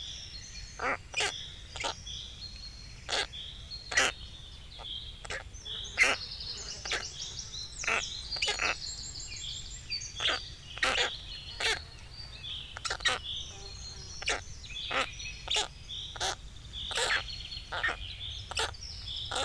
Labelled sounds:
Black Stork (Ciconia nigra)